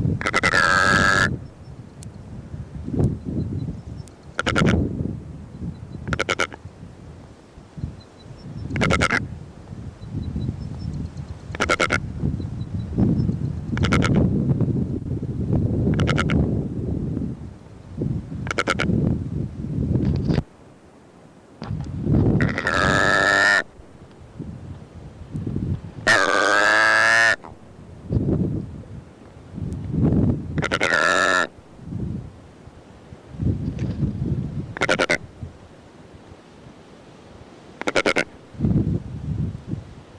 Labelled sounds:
Secretarybird (Sagittarius serpentarius)